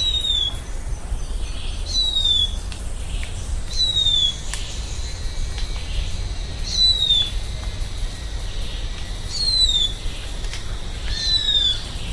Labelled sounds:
Unicolored Antwren (Myrmotherula unicolor)